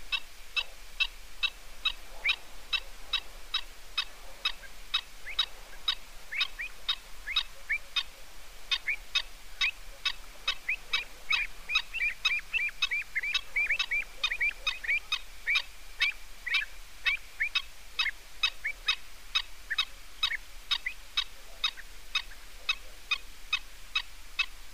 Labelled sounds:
Black-winged Stilt (Himantopus himantopus)
- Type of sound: call